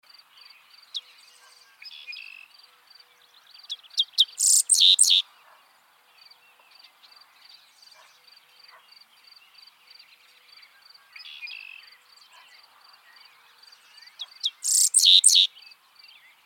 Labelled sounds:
Dickcissel (Spiza americana)
- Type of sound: song
- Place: Dordt College Prairie, Sioux, Iowa, United States
- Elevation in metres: 425
- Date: 2011-07-03 06:44